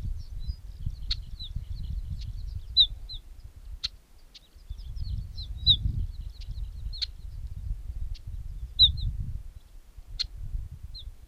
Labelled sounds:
White-throated Bush Chat (Saxicola insignis)
- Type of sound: alarm call